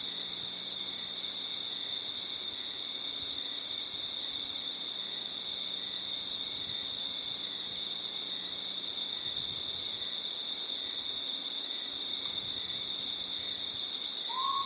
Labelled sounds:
Common Potoo (Nyctibius griseus)
- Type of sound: song